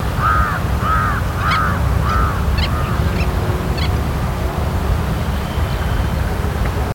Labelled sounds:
River Tern (Sterna aurantia)
- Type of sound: flight call
- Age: adult
- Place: Padariya, Jabalpur, Madhya Pradesh, India
- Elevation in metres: 400
- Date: 2020-02-08 11:30